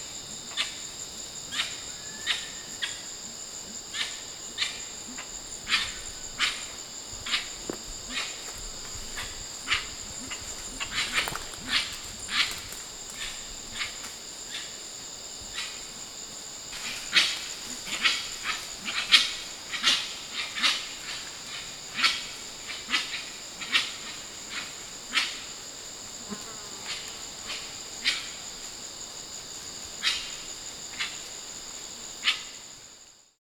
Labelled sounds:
Grey-winged Trumpeter (Psophia crepitans)
- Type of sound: call